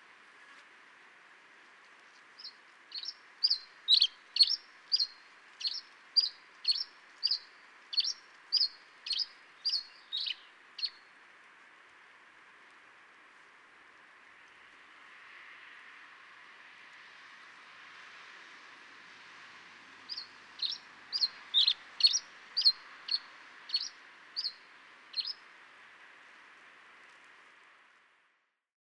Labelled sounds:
Grey-hooded Sierra Finch (Phrygilus gayi)
- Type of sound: song